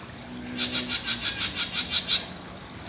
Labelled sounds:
Spangled Drongo (Dicrurus bracteatus)
- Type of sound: song
- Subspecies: baileyi
- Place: Charles Darwin University, Darwin Municipality, Northern Territory, Australia
- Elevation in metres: 10
- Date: 2021-04-24 06:45